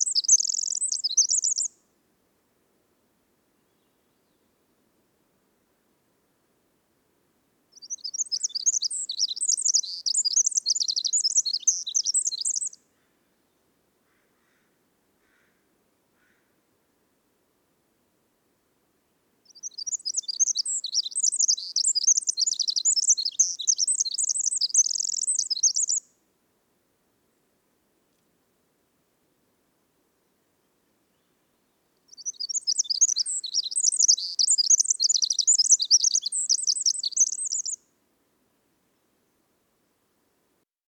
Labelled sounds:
Pacific Wren (Troglodytes pacificus)
- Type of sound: song